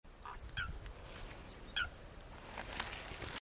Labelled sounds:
Eurasian Coot (Fulica atra)
- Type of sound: alarm call
- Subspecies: atra
- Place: Toky, Pidvolochys'kyi district, Ternopil's'ka oblast, Ukraine
- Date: 2014-03-25